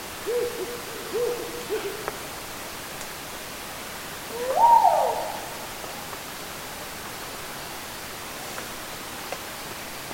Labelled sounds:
African Wood Owl (Strix woodfordii)
- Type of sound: call